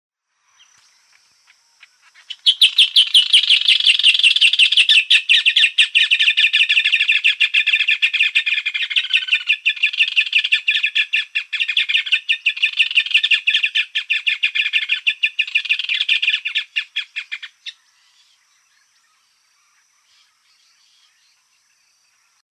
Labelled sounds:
Grey-crested Cacholote (Pseudoseisura unirufa)
- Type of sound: duet, song
- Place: Transpantaneira, Mato Grosso, Brazil
- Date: 2005-07-28 09:00
- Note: ID certainty 100%. (Archiv. tape 376 side B track 18 seq. A)